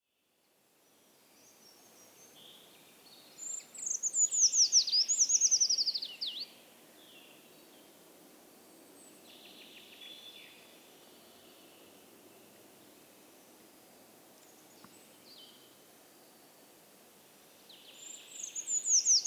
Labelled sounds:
Eurasian Treecreeper (Certhia familiaris)
- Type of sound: song
- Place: Tychy, Mikołów County, śląskie, Poland
- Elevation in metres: 300
- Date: 2021-04-11 08:30
- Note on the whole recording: Beech forest, ME 66, Tascam DR - 100 MK III